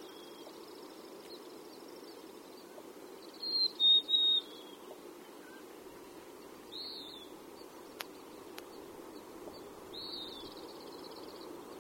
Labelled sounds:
Mountain Chickadee (Poecile gambeli)
- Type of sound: song